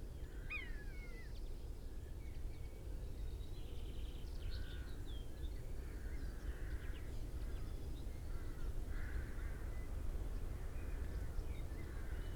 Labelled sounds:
Common Buzzard (Buteo buteo)
- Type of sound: call